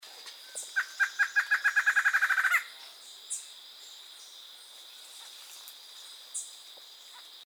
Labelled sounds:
Lined Antshrike (Thamnophilus tenuepunctatus)
- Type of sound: song
- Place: Afluente, San Martin, Peru
- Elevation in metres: 1400
- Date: 2013-06-29 12:30
- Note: Response to playback from a male of a pair in patch of second growth and vines, only about 3m up, beside road